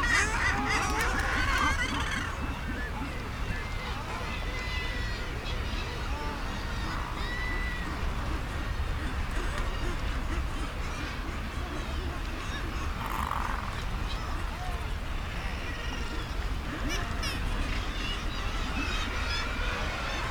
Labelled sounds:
Common Murre (Uria aalge)
- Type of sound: call